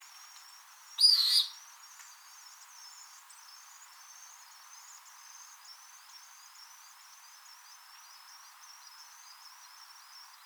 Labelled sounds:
Pallid Swift (Apus pallidus)
- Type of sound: begging call, call
- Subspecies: brehmorum
- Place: Torremolinos, Andalusia, Spain
- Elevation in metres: 50
- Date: 2014-07-24 6:18